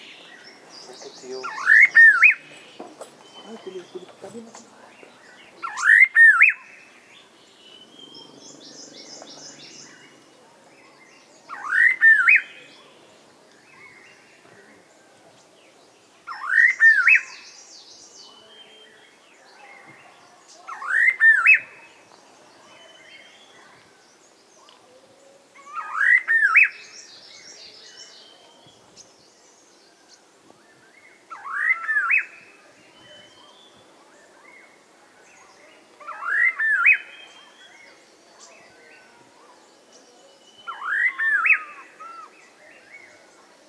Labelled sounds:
Silver-eared Laughingthrush (Trochalopteron melanostigma)
- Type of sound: song
- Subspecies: melanostigma
- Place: Ang Ka Summit Trail, Doi Inthanon National Park, Thailand
- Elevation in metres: 2500
- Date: 2024-02-27 06:30